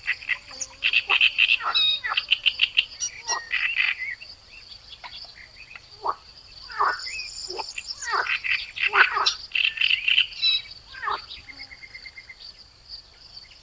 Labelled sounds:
Great Reed Warbler (Acrocephalus arundinaceus)
- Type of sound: song